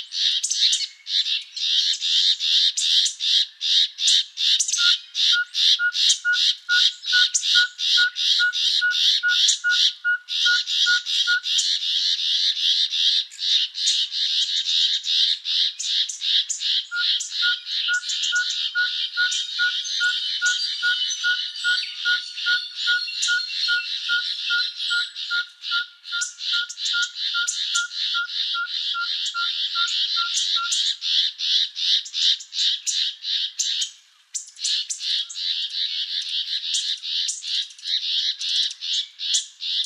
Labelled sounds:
Colima Pygmy Owl (Glaucidium palmarum)
- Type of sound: song